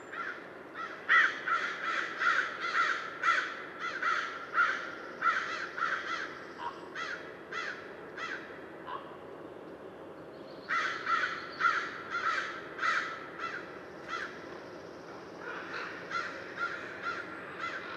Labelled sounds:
Northern Raven (Corvus corax)
- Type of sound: call